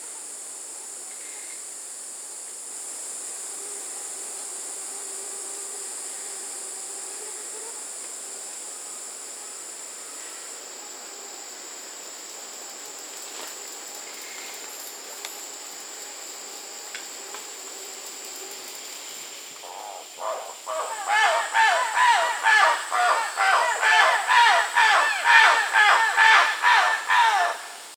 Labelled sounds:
Red-throated Caracara (Ibycter americanus)
- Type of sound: song